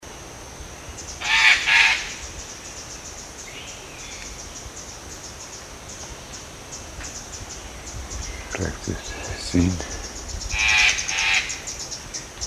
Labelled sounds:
Eclectus Parrot (Eclectus roratus)
- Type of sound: call
- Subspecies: solomonensis
- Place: lower Baranaigasi Ridge, Makira, Solomon Islands
- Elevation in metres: 350
- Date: 2006-12-06 07:15
- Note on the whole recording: Tape ref. B 239-249